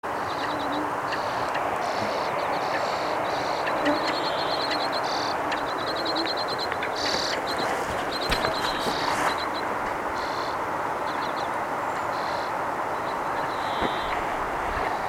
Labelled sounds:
Common Redpoll (Acanthis flammea)
- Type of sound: song
- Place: Momskiy Natsional'nyy Ulus, Sakha Republic, Russian Federation
- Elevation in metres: 1200
- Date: 2021-06-26 07:00